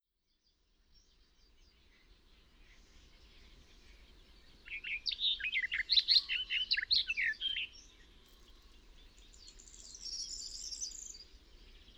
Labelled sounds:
Barred Warbler (Curruca nisoria)
- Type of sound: song
- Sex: male
- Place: Uckermark (near Schwedt), Gatow, Fiddichower Polder, Brandenburg, Germany
- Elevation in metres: 0
- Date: 2023-06-18 08:25